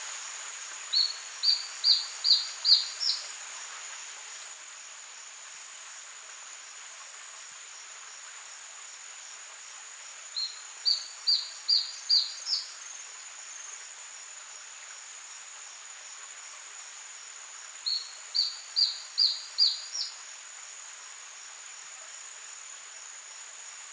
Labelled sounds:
Magdalena Antbird (Sipia palliata)
- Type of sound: song
- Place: RN Canon del Rio Claro, Colombia
- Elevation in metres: 360
- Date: 2023-03-22 05:57